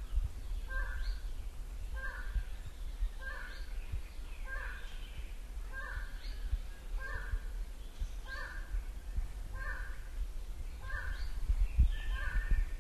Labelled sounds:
Highland Tinamou (Nothocercus bonapartei)